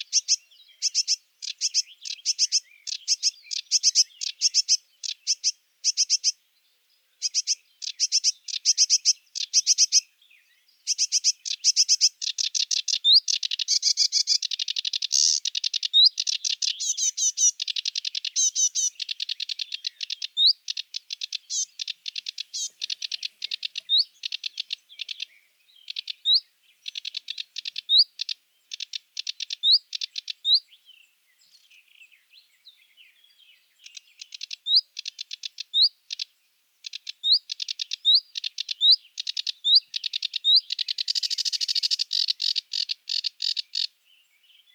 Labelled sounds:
Sedge Warbler (Acrocephalus schoenobaenus)
- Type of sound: song